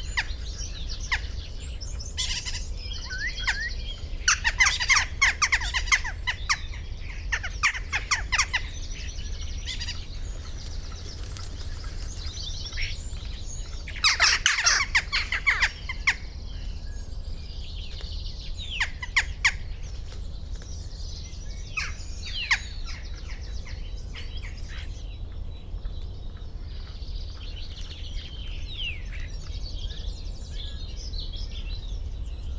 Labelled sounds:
Western Jackdaw (Coloeus monedula)